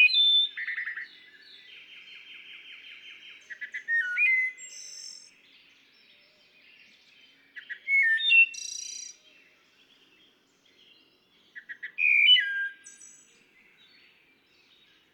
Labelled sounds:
Wood Thrush (Hylocichla mustelina)
- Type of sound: dawn song